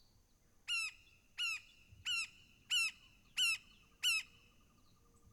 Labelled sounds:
Fernandina's Flicker (Colaptes fernandinae)
- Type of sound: call
- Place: Soplillar, Matanzas Province, Cuba
- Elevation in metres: 10
- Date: 2006-01-24 08:50